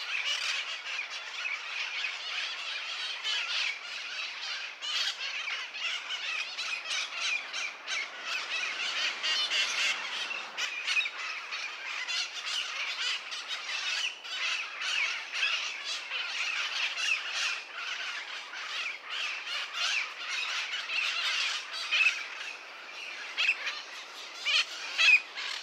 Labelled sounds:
Mitred Parakeet (Psittacara mitratus)